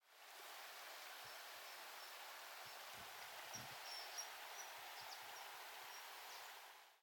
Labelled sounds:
Common Kingfisher (Alcedo atthis)
- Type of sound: call
- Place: Alvega (near Ortiga), Abrantes, Santarém, Portugal
- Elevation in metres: 40
- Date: 2021-02-14 11:30